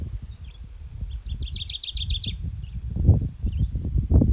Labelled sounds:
Mourning Warbler (Geothlypis philadelphia)
- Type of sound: song
- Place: Unorganized West Timiskaming District (near Matachewan), Timiskaming District, Ontario, Canada
- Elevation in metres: 300
- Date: 2023-06-17 11:10